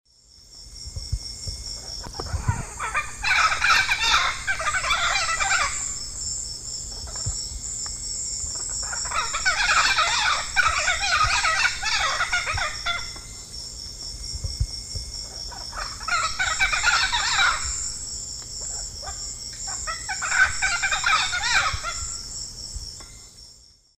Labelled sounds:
Chestnut-fronted Macaw (Ara severus)
- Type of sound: call
- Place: Sucumbíos: 'La Selva Jungle Lodge', n bank Río Napo, Ecuador
- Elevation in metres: 220
- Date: 1995-02-07
- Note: Moore et al. 2013: Bird Sounds of Ecuador DVD Perched pair